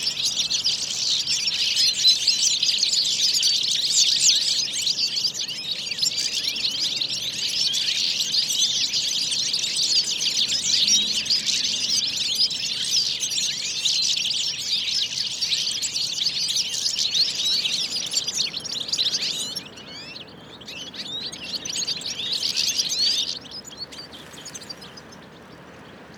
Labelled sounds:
European Goldfinch (Carduelis carduelis)
- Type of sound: song